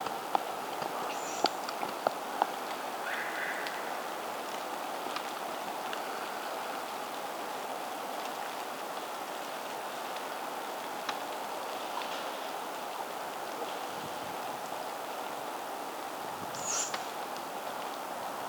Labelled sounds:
Tawny Owl (Strix aluco)
- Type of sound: begging call
- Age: juvenile
- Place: Lesopark Shcholokovskiy Khutor (near Nizhnij Novgorod), Nizhny Novgorod Urban Okrug, Nizhegorodskaya oblast', Russian Federation
- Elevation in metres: 160
- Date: 2020-05-09 21:27
- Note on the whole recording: Adult Strix aluco call at 50th sec